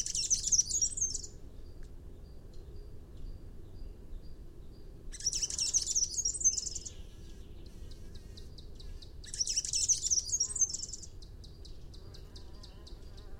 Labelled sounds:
Cinnamon-bellied Flowerpiercer (Diglossa baritula)
- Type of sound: song